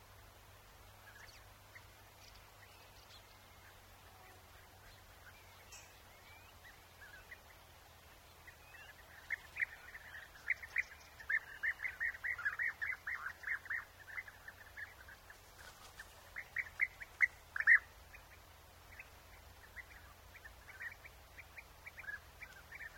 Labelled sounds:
European Bee-eater (Merops apiaster)